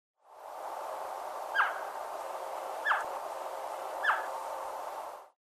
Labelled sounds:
Northern Saw-whet Owl (Aegolius acadicus)
- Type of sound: call, ksew call
- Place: Huntingdon Valley, PA, United States
- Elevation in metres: 50
- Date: 2013-02-28 00:10